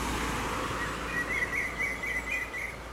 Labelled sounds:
Common Blackbird (Turdus merula)
- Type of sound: imitation
- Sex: male
- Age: adult
- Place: Arrondissement de Lannion (near Trédarzec), Côtes-d'Armor, Bretagne, France
- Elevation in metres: 20
- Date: 2020-04-16 15:30
- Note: This blackbird (as some others in the surroundings) mimicked regularly redshank's song